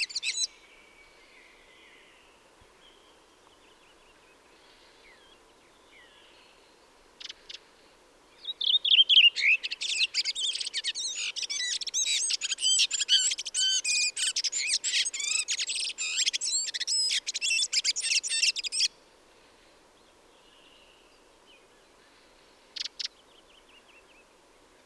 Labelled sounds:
Redwing (Turdus iliacus)